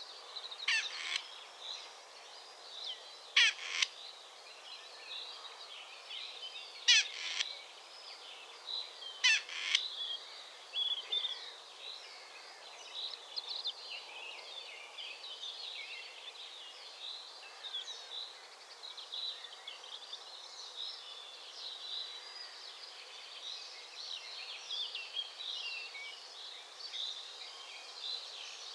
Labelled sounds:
Grey Partridge (Perdix perdix)
- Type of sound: song